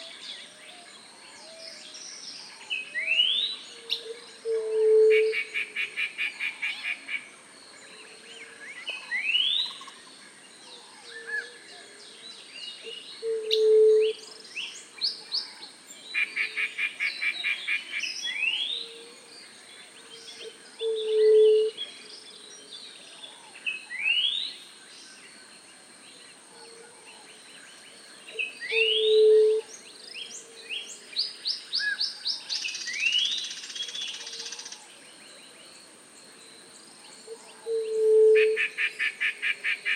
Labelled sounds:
White-tipped Dove (Leptotila verreauxi)
- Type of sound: song